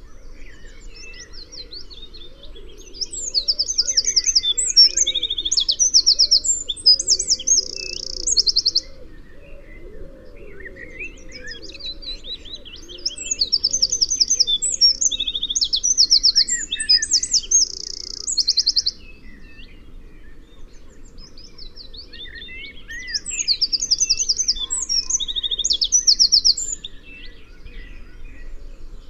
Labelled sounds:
Eurasian Wren (Troglodytes troglodytes)
- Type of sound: song